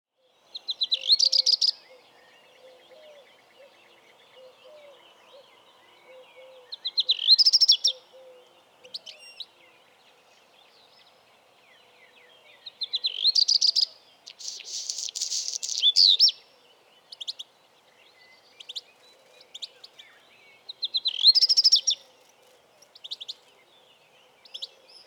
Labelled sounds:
Common Redstart (Phoenicurus phoenicurus)
- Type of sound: song
- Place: Cordes-sur-Ciel, Tarn, Occitanie, France
- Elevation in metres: 280
- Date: 2022-05-30 07:00
- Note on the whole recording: High-pass filtered. sd702 + pro mini parabolic + pluggy em272